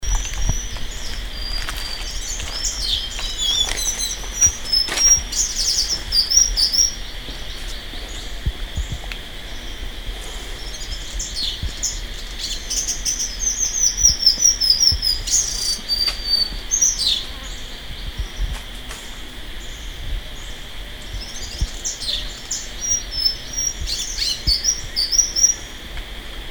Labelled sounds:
White-gorgeted Flycatcher (Anthipes monileger)
- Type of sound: song
- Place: Lingmethang, Mongar, Bhutan
- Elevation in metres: 1800
- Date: 2020-05-07 08:00